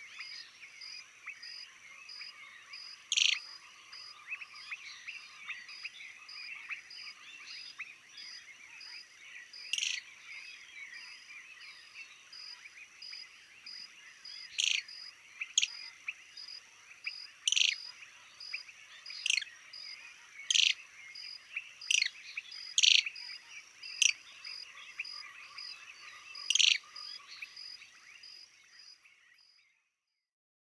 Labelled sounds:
Plain-crested Elaenia (Elaenia cristata)
- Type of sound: call
- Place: Zanderij, Airport area, Suriname
- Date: 2014-03-14
- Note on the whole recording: Short dawn song or call